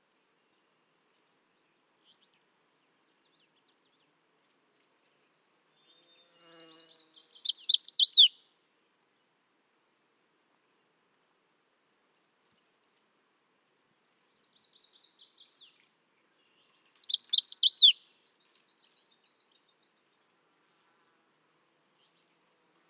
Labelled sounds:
Magnolia Warbler (Setophaga magnolia)
- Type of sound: song